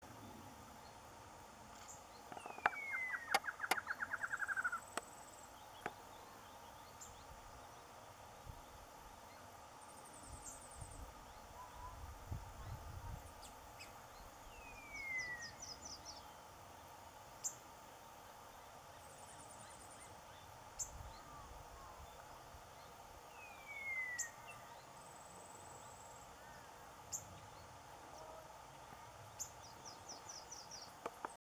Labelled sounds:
Black-winged Saltator (Saltator atripennis)
- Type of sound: song
- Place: Libano, Tolima, Colombia
- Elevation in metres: 1800
- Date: 2014-06-24 09:30